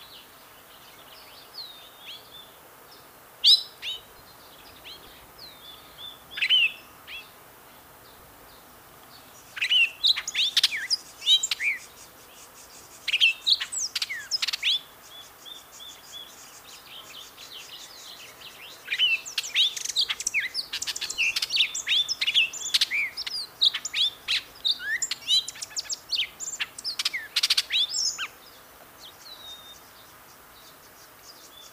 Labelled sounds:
Hooded Oriole (Icterus cucullatus)